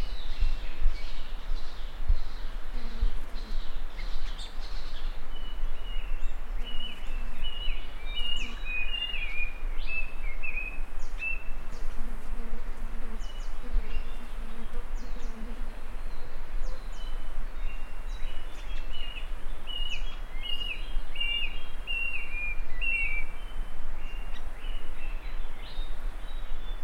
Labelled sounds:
Brush Cuckoo (Cacomantis variolosus)
- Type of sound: song